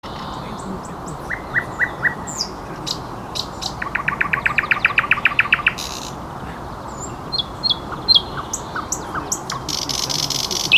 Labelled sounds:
Thrush Nightingale (Luscinia luscinia)
- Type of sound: song
- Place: Moskakasy, Morgaushskiy rayon, Chuvashia, Russian Federation
- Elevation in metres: 180
- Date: 2016-05-15 16:00